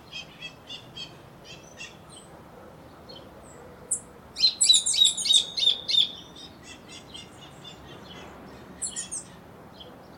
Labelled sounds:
Orange-eyed Thornbird (Phacellodomus erythrophthalmus)
- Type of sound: song